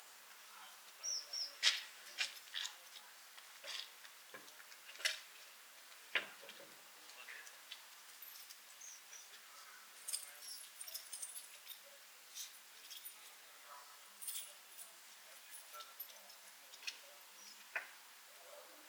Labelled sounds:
Tree Pipit (Anthus trivialis)
- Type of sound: nocturnal flight call
- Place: Urbanização Mato Santo Espírito, Tavira, Faro, Portugal
- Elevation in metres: 30
- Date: 2021-09-12 00:37
- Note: Recorder: Zoom H1n Windscreen: Zoom WSU-1 Editing: Audacity (High-pass filter 2500Hz/6dB, sound normalized to -3dB)